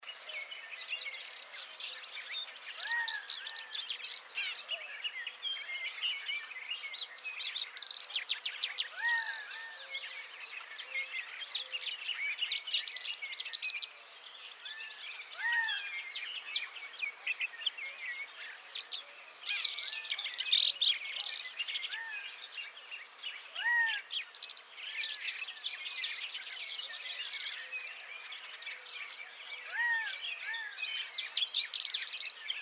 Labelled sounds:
Lark Sparrow (Chondestes grammacus)
- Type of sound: song
- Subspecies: strigatus
- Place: Portal, Arizona, United States
- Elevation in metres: 1400
- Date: 2009-05-02 08:59
- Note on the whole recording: song by migrants, chatter chorus